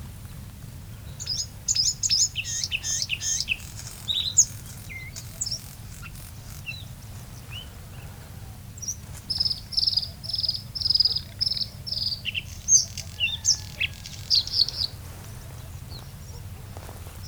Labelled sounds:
Bluethroat (Luscinia svecica)
- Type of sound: song